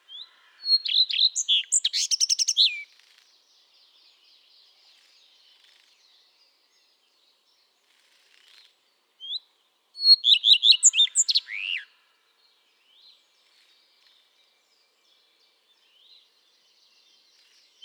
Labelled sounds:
Common Redstart (Phoenicurus phoenicurus)
- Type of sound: song
- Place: Forêt Domaniale des Trois Pignons (near Arbonne-la-Forêt), Seine-et-Marne, Île-de-France, France
- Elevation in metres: 70
- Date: 2019-06-01 06:00